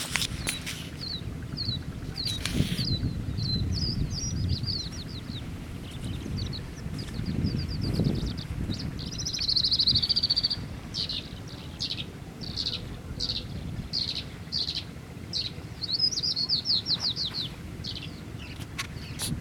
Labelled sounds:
Sand Lark (Alaudala raytal)
- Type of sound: call, song
- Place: Panchanandapur IBA, Malda, West Bengal, India
- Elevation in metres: 30
- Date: 2021-01-04 16:02